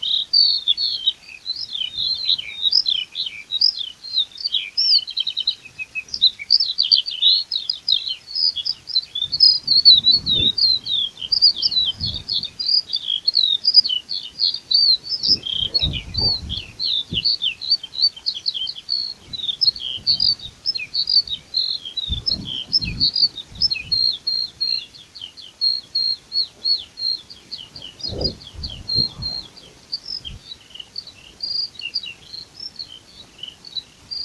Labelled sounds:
Eurasian Skylark (Alauda arvensis)
- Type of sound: song